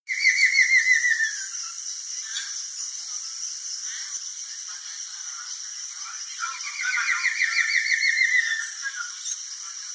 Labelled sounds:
Amazonian Barred Woodcreeper (Dendrocolaptes certhia)
- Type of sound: call
- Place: Cristalino Jungle Lodge, MT, Brazil
- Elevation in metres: 260
- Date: 2017-11-12 15:30